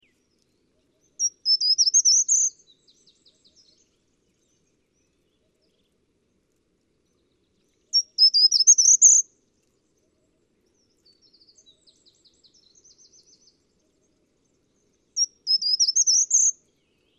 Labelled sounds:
Short-toed Treecreeper (Certhia brachydactyla)
- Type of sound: song
- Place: Navàs, El Bages, Catalunya, Spain
- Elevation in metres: 550
- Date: 2021-03-21 09:30